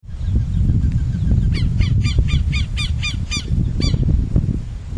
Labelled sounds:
Southern Lapwing (Vanellus chilensis)
- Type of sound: call
- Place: Banhado do Maçarico region, Rio Grande, Rio Grande do Sul, Brazil
- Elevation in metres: 3
- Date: 2011-05-22 17:00